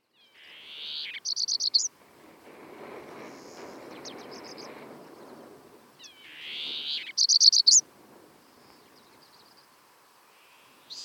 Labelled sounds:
Short-billed Pipit (Anthus furcatus)
- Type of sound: flight call, song
- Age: adult
- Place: Arerunguá, Departamento de Salto, Uruguay
- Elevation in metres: 160
- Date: 2022-12-16 10:30